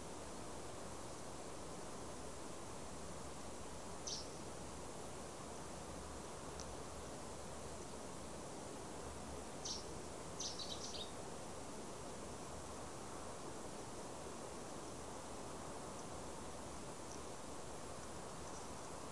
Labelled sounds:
Cetti's Warbler (Cettia cetti)
- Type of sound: song